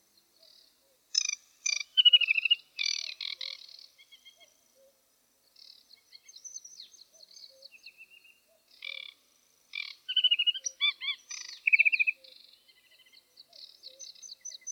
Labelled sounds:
Aquatic Warbler (Acrocephalus paludicola)
- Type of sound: song